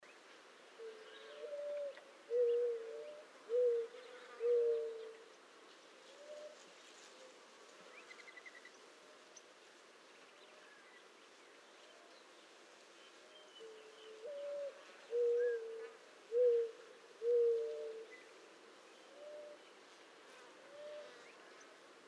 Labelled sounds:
Mourning Dove (Zenaida macroura)
- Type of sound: song
- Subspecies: marginella
- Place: San Bernardino National Wildlife Refuge, Cochise County, Arizona, United States
- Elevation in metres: 1100
- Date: 2015-05-17 11:30